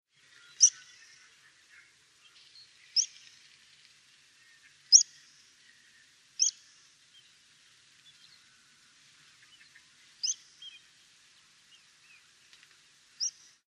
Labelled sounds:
Water Pipit (Anthus spinoletta)
- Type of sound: flight call
- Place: Achterhaven Zeebrugge, West-Vlaanderen, Belgium
- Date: 2007-11-04 10:45